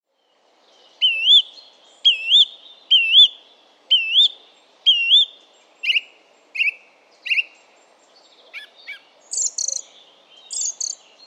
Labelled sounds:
Song Thrush (Turdus philomelos)
- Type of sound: song
- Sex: male
- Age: adult
- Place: Sisalde, Ames, A Coruña, Galicia, Spain
- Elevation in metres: 30
- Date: 2022-02-21 19:00
- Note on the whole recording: Site D